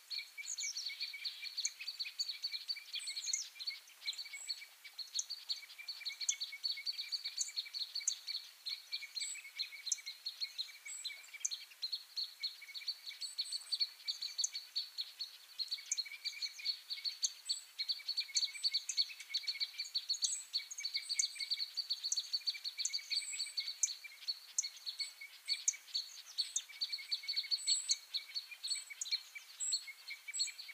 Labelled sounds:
Red Crossbill (Loxia curvirostra)